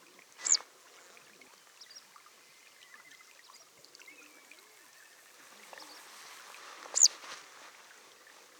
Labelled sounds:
Citrine Wagtail (Motacilla citreola)
- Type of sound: flight call
- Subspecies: citreola
- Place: Urdgol, Chandmani, Khovd, Mongolia
- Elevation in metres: 1700
- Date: 2022-08-30 09:00